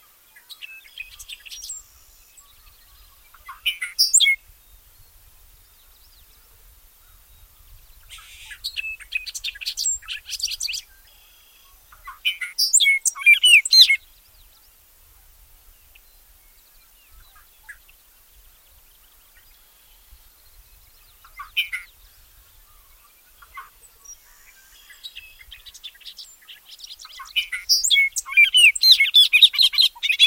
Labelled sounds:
Bobolink (Dolichonyx oryzivorus)
- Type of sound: song